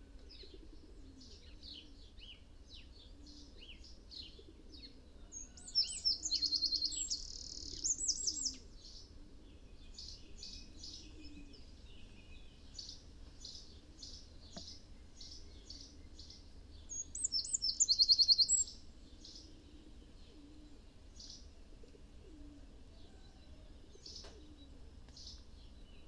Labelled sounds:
Eurasian Wren (Troglodytes troglodytes)
- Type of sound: song